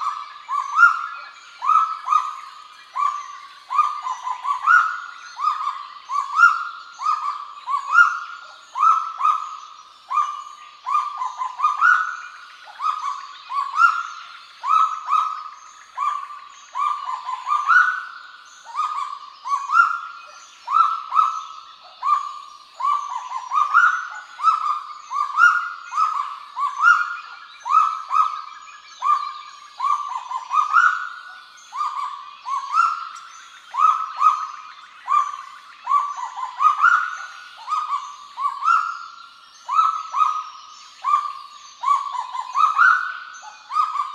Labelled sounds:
Kagu (Rhynochetos jubatus)
- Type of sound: song